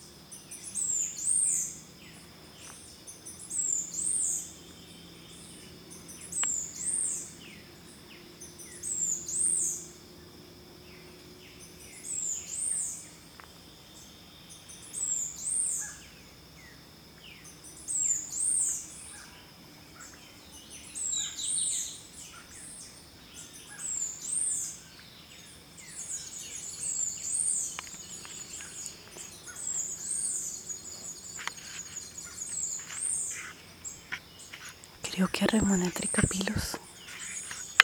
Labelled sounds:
Black-headed Brushfinch (Arremon atricapillus)
- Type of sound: song